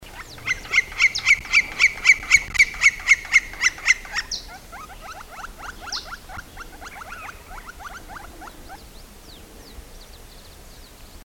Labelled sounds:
Green-barred Woodpecker (Colaptes melanochloros)
- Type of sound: call
- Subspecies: leucofrenatus
- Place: Tucumán: Quilmes road, Argentina
- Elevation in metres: 1777
- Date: 2019-11-05 06:22
- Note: calls from a pair